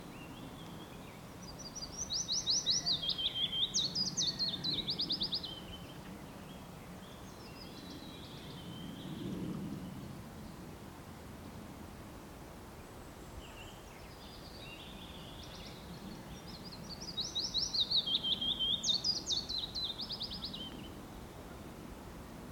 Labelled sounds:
Willow Warbler (Phylloscopus trochilus)
- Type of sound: aberrant, song
- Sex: male
- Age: adult
- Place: Ulmener Weiher, Rhineland-Palatinate, Germany
- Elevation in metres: 440
- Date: 2022-05-08 19:30
- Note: Aberrant song contains few elements of common chiffchaff, intervals shortened